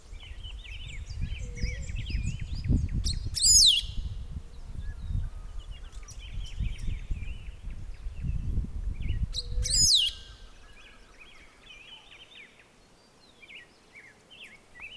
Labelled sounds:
Black-cowled Saltator (Saltator nigriceps)
- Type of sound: song
- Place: San Pablo Province, Cajamarca, Peru
- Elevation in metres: 2000
- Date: 2019-03-18 10:30
- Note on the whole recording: Responded to playback